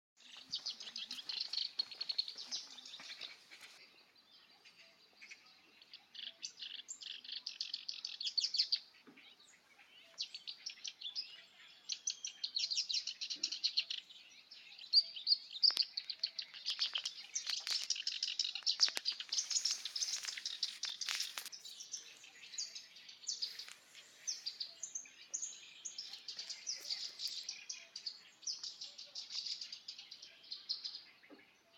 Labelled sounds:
Black-browed Reed Warbler (Acrocephalus bistrigiceps)
- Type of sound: song
- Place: Beijing, Yuanmingyuan Park, China
- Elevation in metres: 50
- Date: 2022-06-08 10:00